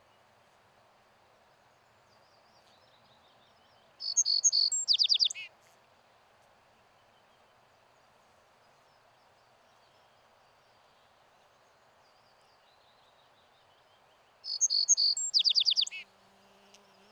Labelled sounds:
Little Bunting (Emberiza pusilla)
- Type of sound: song